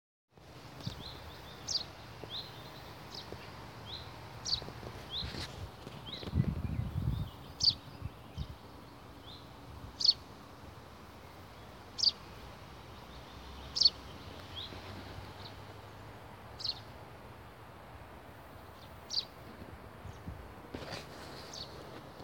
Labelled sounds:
Common Chaffinch (Fringilla coelebs)
- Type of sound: begging call
- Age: juvenile
- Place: Kaarina (near Littoinen), Turku, Southwest Finland, Finland
- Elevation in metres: 40
- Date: 2017-06-01 08:00
- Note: Sparrow-like begging calls of recently fledged young. Adult warning calls in the background. No modifications to the file, only conversion from .m4a to .mp3